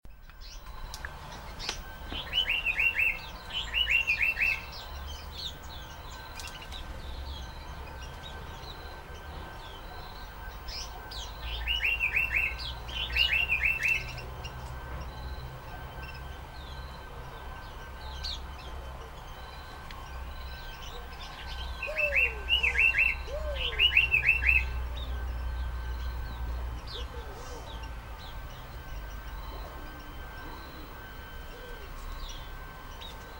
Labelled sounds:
African Paradise Flycatcher (Terpsiphone viridis)
- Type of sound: call
- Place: Graaff-Reinet, Western District, Eastern Cape, South Africa
- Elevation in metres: 750
- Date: 2015-11-10 10:00